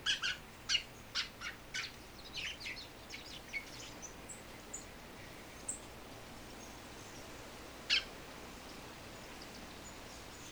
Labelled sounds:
Canyon Towhee (Melozone fusca)